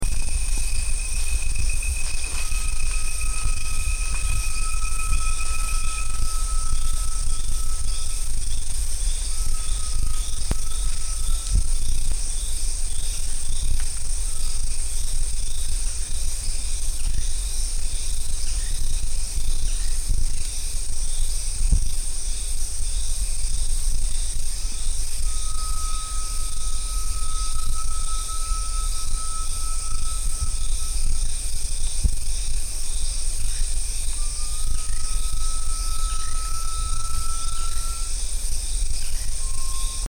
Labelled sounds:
Brazilian Tinamou (Crypturellus strigulosus)
- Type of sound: song
- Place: Amazon Manu Lodge, Peru
- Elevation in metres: 280
- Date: 2005-10-30 15:55